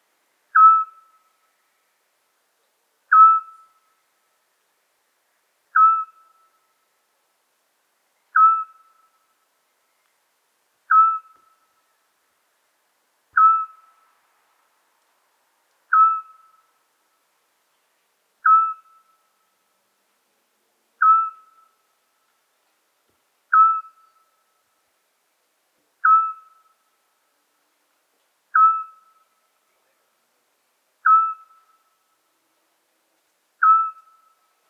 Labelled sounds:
Eurasian Scops Owl (Otus scops)
- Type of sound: song